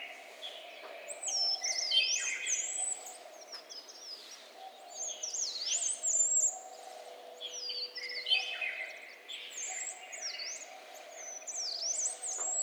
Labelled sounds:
Yellow-browed Warbler (Phylloscopus inornatus)